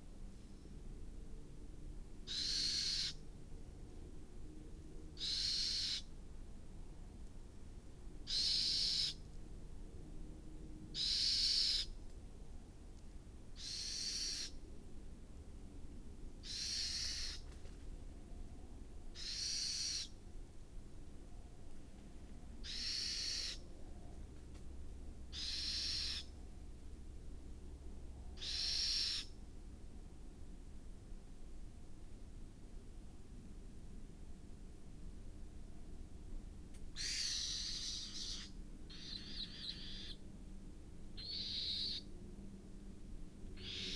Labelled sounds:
Little Owl (Athene noctua)
- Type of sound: call